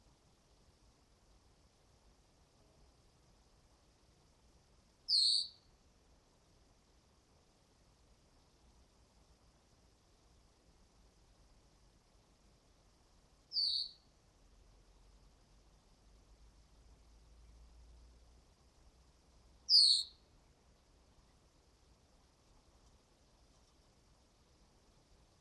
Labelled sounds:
Blue Whistling Thrush (Myophonus caeruleus)
- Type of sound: call